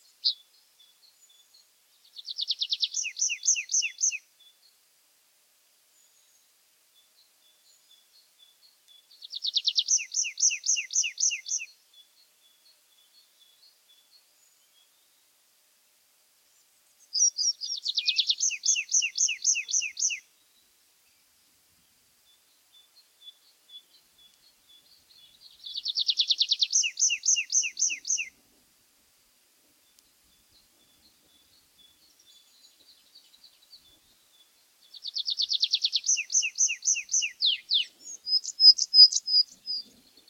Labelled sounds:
Semicollared Flycatcher (Ficedula semitorquata)
- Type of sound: song